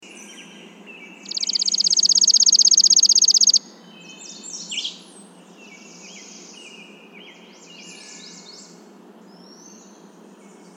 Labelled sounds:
Chipping Sparrow (Spizella passerina)
- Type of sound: song
- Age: adult
- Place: Skinner State Park (near Hadley), Hampshire County, Massachusetts, United States
- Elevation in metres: 280
- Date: 2019-05-31 07:30